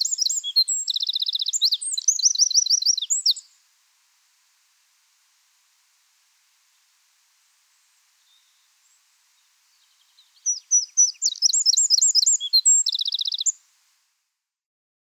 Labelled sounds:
Eurasian Wren (Troglodytes troglodytes)
- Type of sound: song